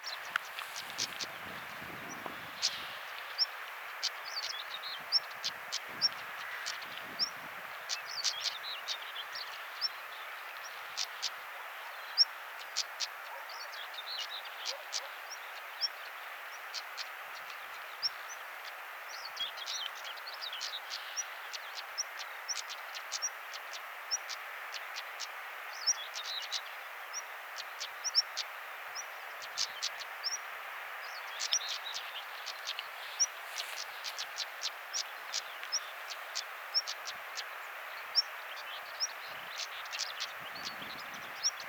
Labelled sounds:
European Stonechat (Saxicola rubicola)
- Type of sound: call
- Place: Holme Dunes, Norfolk, United Kingdom
- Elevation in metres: 0
- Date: 2020-05-16 12:15